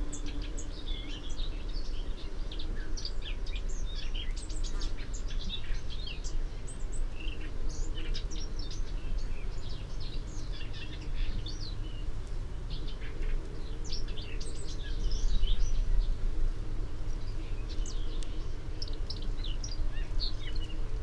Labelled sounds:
Common Whitethroat (Curruca communis)